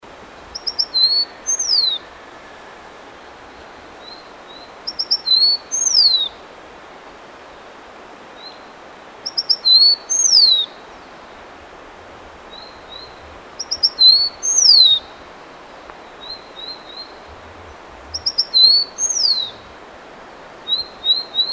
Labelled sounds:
Rufous-collared Sparrow (Zonotrichia capensis)
- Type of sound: call, song
- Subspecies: costaricensis
- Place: Sevegre Lodge, San Gerardo de Dota, Costa Rica
- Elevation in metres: 2200
- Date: 2014-01-21 06:00